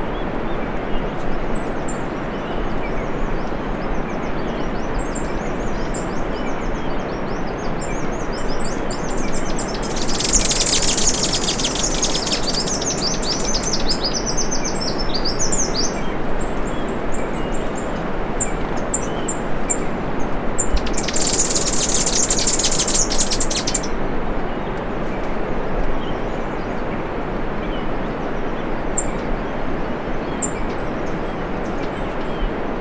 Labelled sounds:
Superciliaried Hemispingus (Thlypopsis superciliaris)
- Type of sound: song